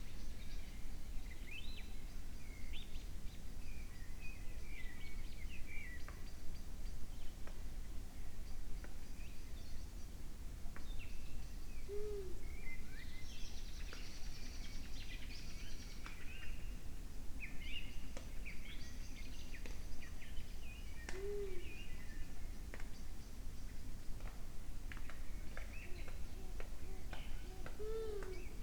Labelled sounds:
Long-eared Owl (Asio otus)
- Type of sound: song